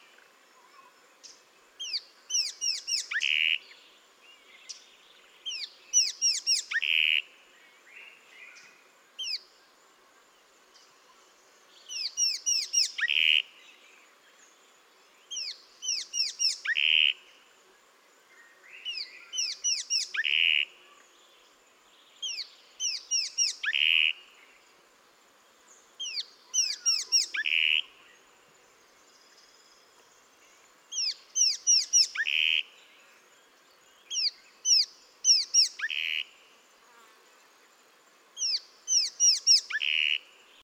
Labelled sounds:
Rattling Cisticola (Cisticola chiniana)
- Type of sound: song